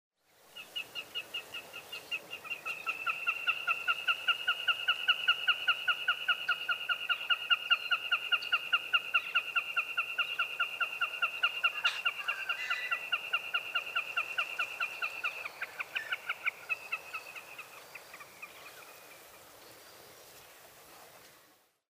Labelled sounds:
Wilson's Snipe (Gallinago delicata)
- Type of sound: call
- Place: Lostwood NWR, Burke County, North Dakota, United States
- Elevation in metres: 700
- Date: 2015-05-29 12:16